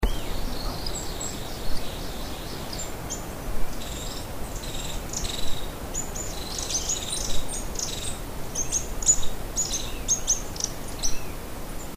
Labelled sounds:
Thorn-tailed Rayadito (Aphrastura spinicauda)
- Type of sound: song
- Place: Refugio Neumeyer, Valle Challhuaco, Bariloche, Rio Negro, Argentina
- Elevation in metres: 1300
- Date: 2012-03-24